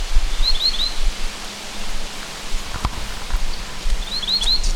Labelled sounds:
Long-tailed Minivet (Pericrocotus ethologus)
- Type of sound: call
- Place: Lama Monastery, nr Wolong, Sichuan, China
- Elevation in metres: 2200
- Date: 2018-05-06 15:00
- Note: Update - per the discussion thread, I have changed this to a Long-tailed Minivet. There were several Phylloscopus warblers moving about in the trees where this individual was recorded. One bird that was seen had field marks consistent with a Buff-throated Warbler, but it also showed a weak, yellowish wing bar, which would not be consistent with this species. I've gone through all the Phylloscopus calls that would be relevant in this part of China and cannot find anything else that is even close. The only thing that is odd about my bird here is that it always sings in sets of three... all recordings I've heard are sets of four or five